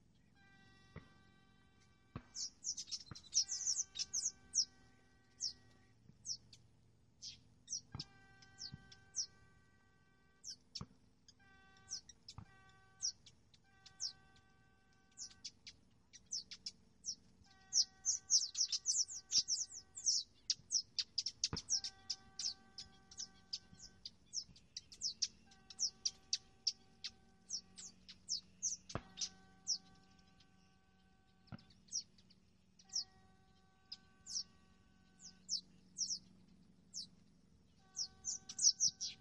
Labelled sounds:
Black-headed Weaver (Ploceus melanocephalus)